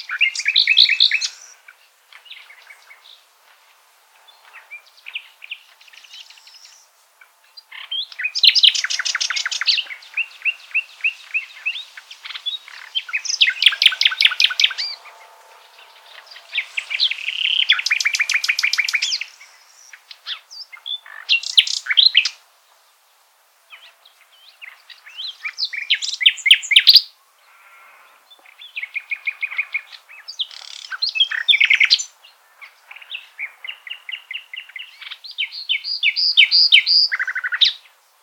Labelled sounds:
Common Nightingale (Luscinia megarhynchos)
- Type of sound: song